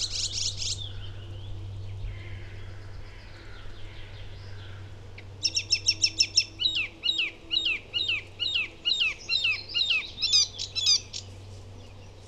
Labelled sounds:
Icterine Warbler (Hippolais icterina)
- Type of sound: song